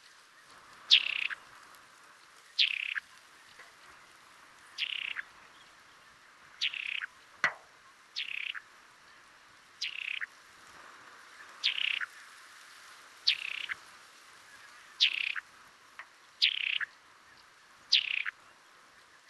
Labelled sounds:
Croaking Cisticola (Cisticola natalensis)
- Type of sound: song